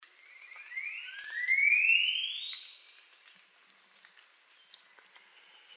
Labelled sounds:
Highland Guan (Penelopina nigra)
- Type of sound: call
- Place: Campamento El Triunfo, Chiapas, Mexico
- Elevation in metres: 1900
- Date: 2015-03-26 05:46